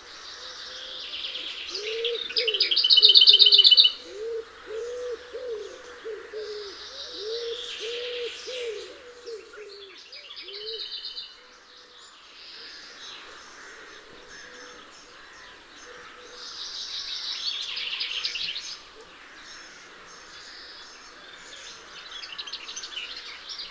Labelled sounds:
Lesser Whitethroat (Curruca curruca)